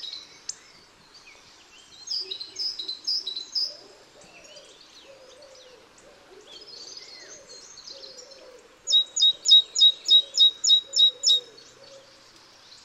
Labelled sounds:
Great Tit (Parus major)
- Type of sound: song